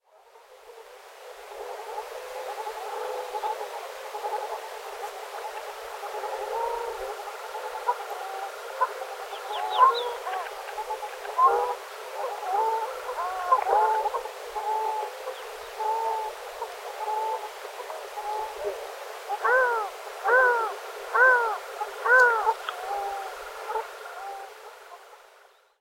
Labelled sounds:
Ruddy Shelduck (Tadorna ferruginea)
- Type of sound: call
- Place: Lac Dayet Srij, Merzouga, Morocco
- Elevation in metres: 700
- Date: 2013-03-18 9:50